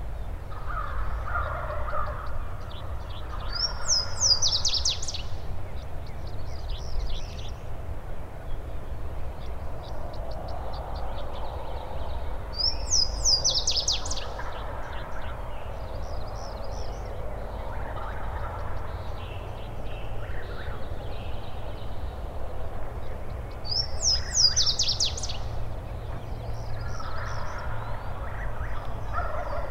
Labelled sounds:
Louisiana Waterthrush (Parkesia motacilla)
- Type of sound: song